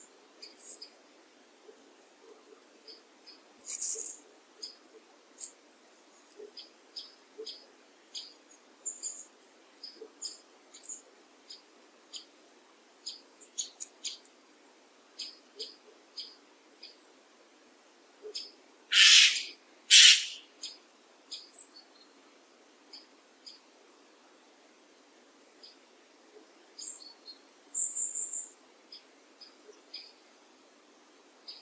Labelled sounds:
Eurasian Jay (Garrulus glandarius)
- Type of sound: alarm call